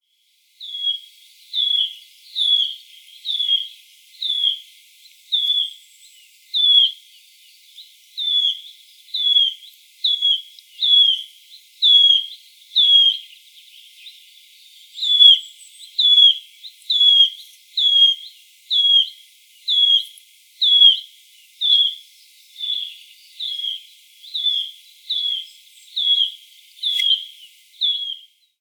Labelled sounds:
Wood Warbler (Phylloscopus sibilatrix)
- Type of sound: call
- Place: Breeser Grund 2, Göhrde, Lüchow-Dannenberg, Lower Saxony, Germany
- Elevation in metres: 100
- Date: 2013-06-17 14:17
- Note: In needle forest with some single oaks. Bird sang later (not recorded)